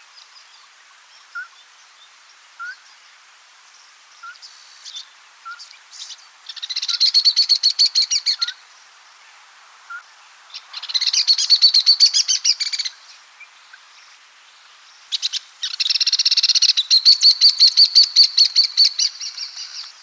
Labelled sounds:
Crag Chilia (Ochetorhynchus melanurus)
- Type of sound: song